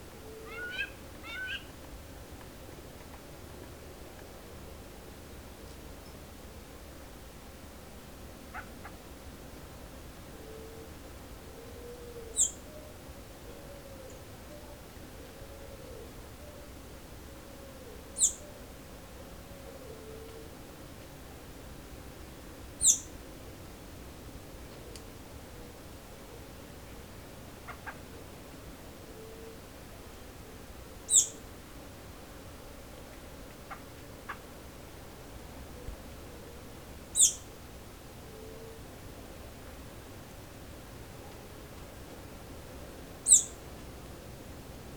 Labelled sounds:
Rufous-bellied Thrush (Turdus rufiventris)
- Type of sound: call